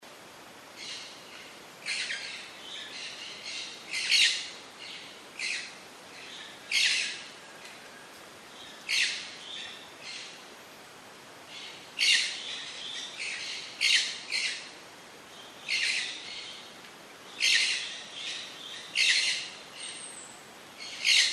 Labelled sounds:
Maroon-tailed Parakeet (Pyrrhura melanura)
- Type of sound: call
- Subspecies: souancei
- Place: Bosque Protector Colonso, Tena, Napo, Ecuador
- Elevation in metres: 1350
- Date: 2011-12-09 07:30
- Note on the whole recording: En la parte media y alta de esta área protegida existe una población numerosa de esta especie. Esta grabación se logró dentro de un bosque montano maduro de la ladera oriental de Los Andes